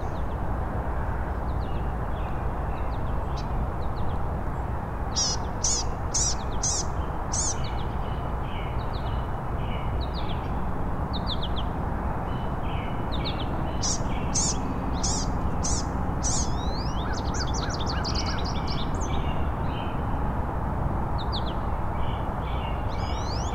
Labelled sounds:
Blue-grey Gnatcatcher (Polioptila caerulea)
- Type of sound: call